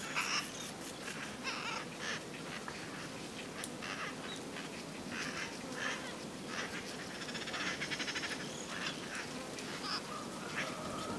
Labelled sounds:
Red-masked Parakeet (Psittacara erythrogenys)